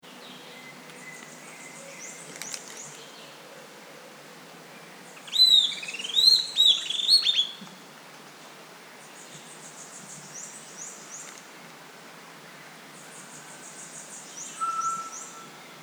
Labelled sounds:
Southern Antpipit (Corythopis delalandi)
- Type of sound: song
- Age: adult
- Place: Reserva Ecológica dos Petroleiros, Tinguá, Nova Iguaçu, RJ, Brazil
- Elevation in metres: 90
- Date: 2020-09-06 09:30